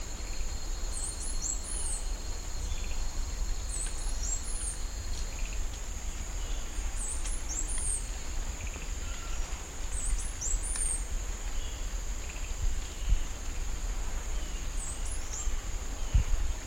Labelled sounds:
Black-headed Brushfinch (Arremon atricapillus)
- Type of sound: song
- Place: Suaita, Santander, Colombia
- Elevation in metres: 1400
- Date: 2003-04-08 10:15
- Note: Pareja